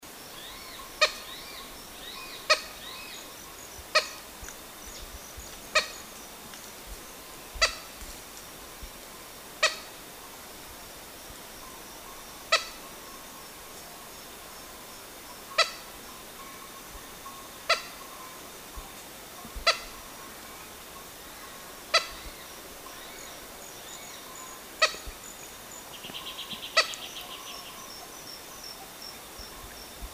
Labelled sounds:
Bicolored Hawk (Accipiter bicolor)
- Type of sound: canto
- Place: Reservas legais/Brandão, Cuite-PB, Paraíba, Brazil
- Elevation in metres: 450
- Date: 2014-05-02 05:50
- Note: remarks:Falo "Micrastur" na gravação. Sendo que deveria ter falado "Accipiter"; habitat:Caatinga; recorder:Sony; microphone:Sennheiser ME-066; volume setting:automático; weather:Nublado